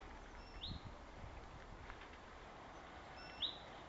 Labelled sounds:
Willow Warbler (Phylloscopus trochilus)
- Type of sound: call
- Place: Russian Federation Cheboksary, gorod Cheboksary, Chuvashia, Russian Federation
- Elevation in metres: 110
- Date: 2013-05-03 16:30